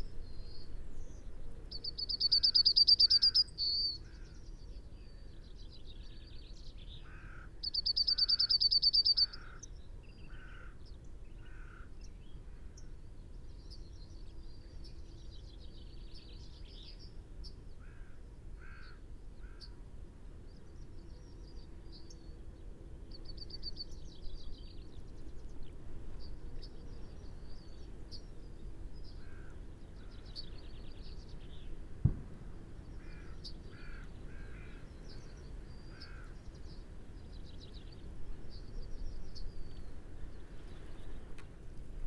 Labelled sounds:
Yellowhammer (Emberiza citrinella)
- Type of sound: song